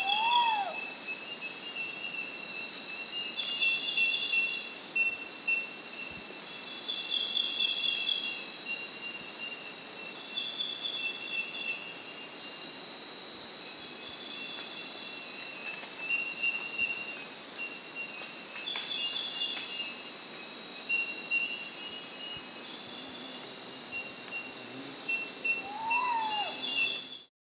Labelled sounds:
Black-banded Owl (Strix huhula)
- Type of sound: call